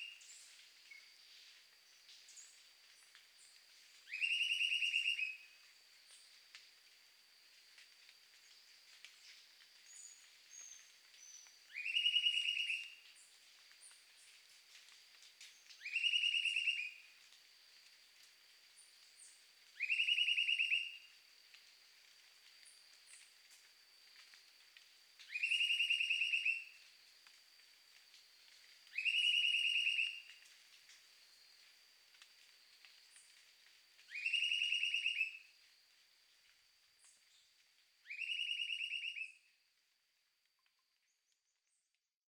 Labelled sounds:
Grey-hooded Attila (Attila rufus)
- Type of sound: alarm call